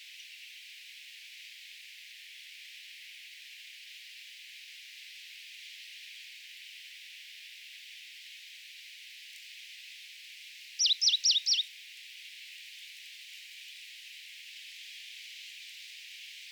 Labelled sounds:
Dusky Warbler (Phylloscopus fuscatus)
- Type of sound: song